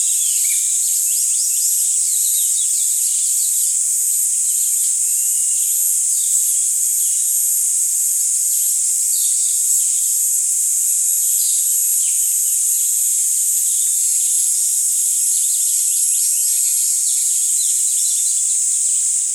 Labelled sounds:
Yellow-tufted Dacnis (Dacnis egregia)
- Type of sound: song
- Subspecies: aequatorialis
- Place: Tundaloma Lodge, Esmeraldas, Ecuador
- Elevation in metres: 30
- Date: 2012-03-26 14:41
- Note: warbling song. Just about more than barely audible, only uploaded as there is currently no sample of the song of this species on XC. Bird seen and observed while recording - I assume that it was really this bird singing, but no 100% guarantee